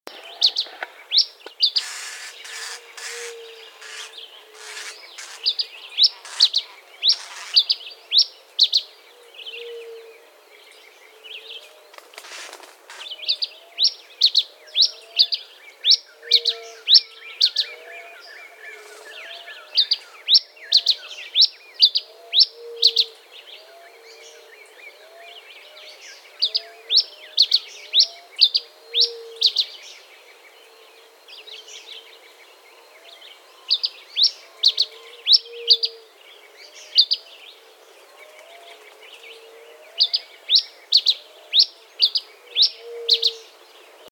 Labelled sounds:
Grey Pileated Finch (Coryphospingus pileatus)
- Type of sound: song
- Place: Reserva Montecano, Falcon, Venezuela
- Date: 2006-12-18 9:30